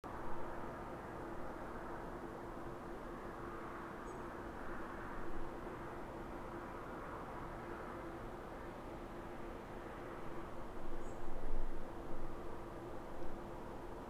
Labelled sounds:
European Robin (Erithacus rubecula)
- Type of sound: Nocturnal call, call
- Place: Cossato, Provincia di Biella, Piemonte, Italy
- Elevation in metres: 240
- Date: 2018-09-26 01:00